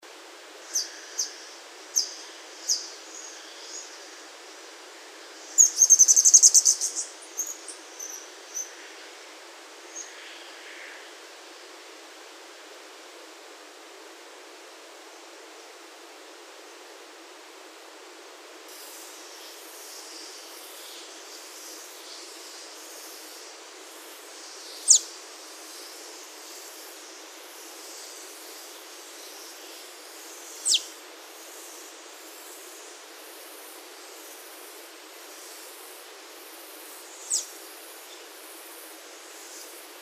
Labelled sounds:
Green-capped Tanager (Stilpnia meyerdeschauenseei)
- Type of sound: call
- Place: Rio Inambari below Sandia, Puno, Peru
- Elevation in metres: 1770
- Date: 2009-11-07 10:00